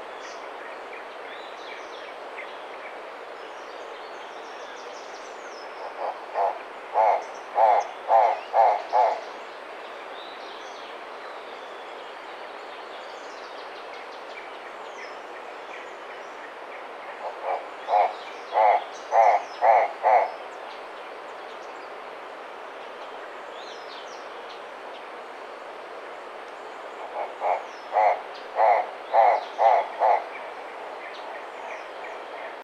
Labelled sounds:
Hartlaub's Turaco (Tauraco hartlaubi)
- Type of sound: song